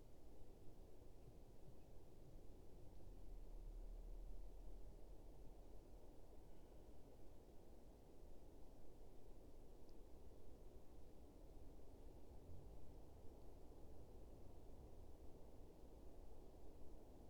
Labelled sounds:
Great Grey Owl (Strix nebulosa)
- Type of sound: song